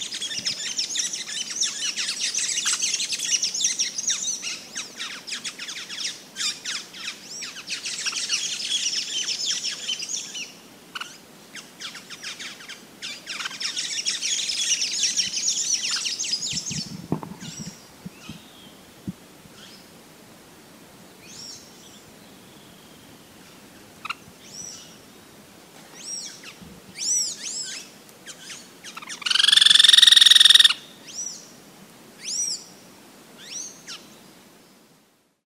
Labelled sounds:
Scarlet-backed Woodpecker (Veniliornis callonotus)
- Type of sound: song